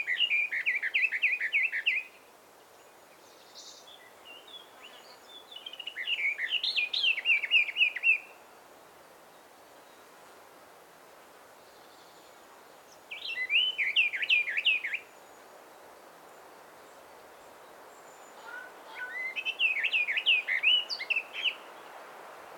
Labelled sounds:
Western Orphean Warbler (Curruca hortensis)
- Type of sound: song